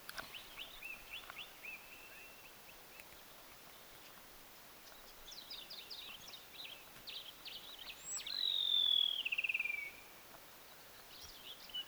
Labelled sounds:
African Rock Pipit (Anthus crenatus)
- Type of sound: song